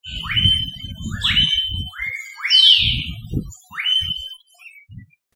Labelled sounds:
Melodious Blackbird (Dives dives)
- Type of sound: Song
- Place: Yucatan, Uxmal Ruins, Mexico
- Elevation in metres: 50
- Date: 2009-06-06 11:00